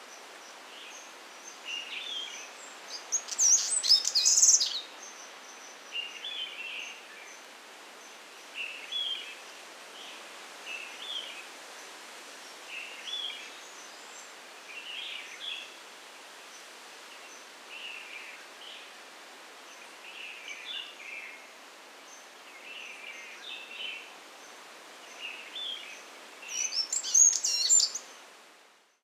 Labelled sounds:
Reunion Stonechat (Saxicola tectes)
- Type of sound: song